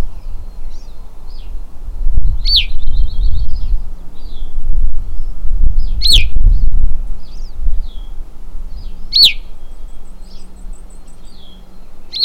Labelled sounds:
Bicknell's Thrush (Catharus bicknelli)
- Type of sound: call